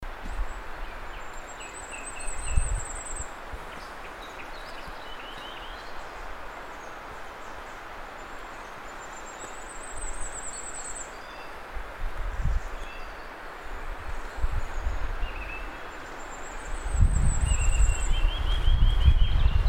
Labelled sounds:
Common Firecrest (Regulus ignicapilla)
- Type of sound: song
- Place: Muotathal, Schwyz, Schwyz, Switzerland
- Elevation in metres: 800
- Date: 2017-03-26 09:00